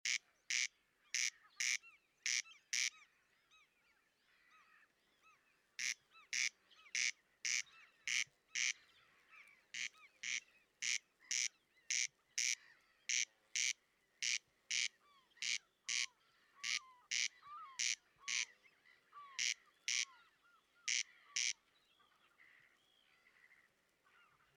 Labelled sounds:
Corn Crake (Crex crex)
- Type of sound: song
- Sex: male
- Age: adult
- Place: Diùranais, Cataibh, Na Gàidhealtachd, Scotland, United Kingdom
- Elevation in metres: 30
- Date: 2020-07-07 06:48
- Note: On territory, not paired up